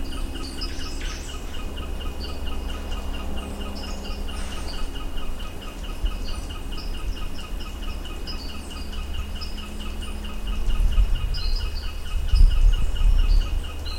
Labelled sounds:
El Oro Tapaculo (Scytalopus robbinsi)
- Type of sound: song